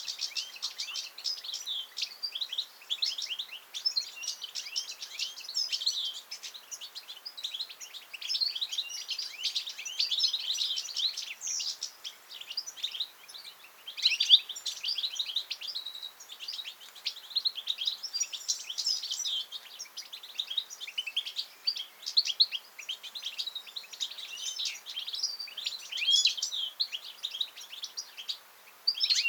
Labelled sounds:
European Goldfinch (Carduelis carduelis)